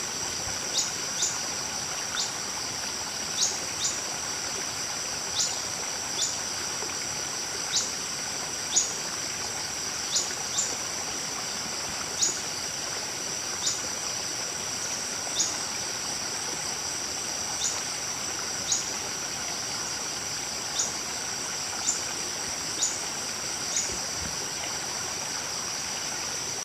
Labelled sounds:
Fork-tailed Sunbird (Aethopyga christinae)
- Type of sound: call